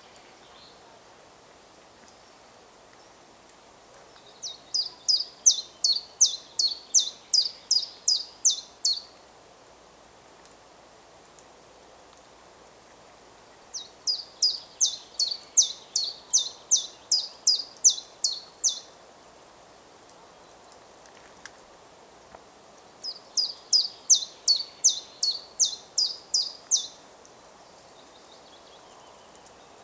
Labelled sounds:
Common Chiffchaff (Phylloscopus collybita)
- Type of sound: song